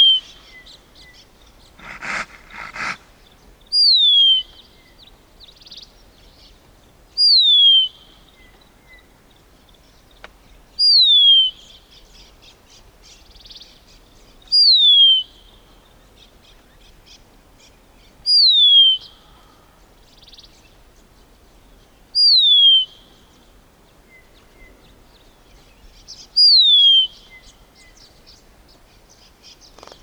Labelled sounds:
Rufous-naped Lark (Mirafra africana)
- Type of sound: call